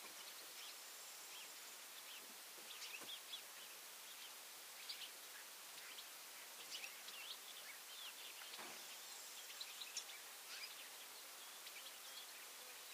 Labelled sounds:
European Goldfinch (Carduelis carduelis)